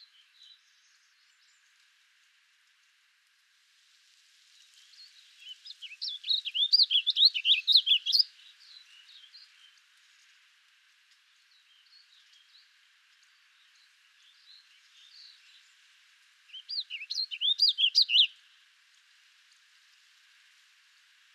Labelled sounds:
Warbling Vireo (Vireo gilvus)
- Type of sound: song